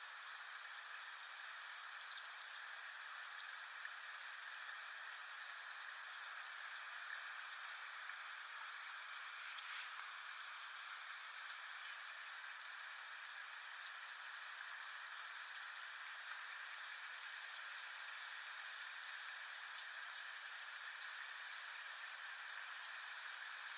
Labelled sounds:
Long-tailed Tit (Aegithalos caudatus)